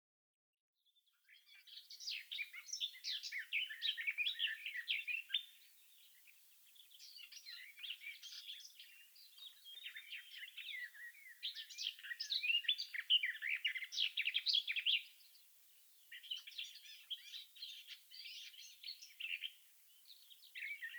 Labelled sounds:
Garden Warbler (Sylvia borin)
- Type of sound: song
- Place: Helgøya, Ringsaker, Hedmark, Norway
- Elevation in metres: 280
- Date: 2016-05-27 08:50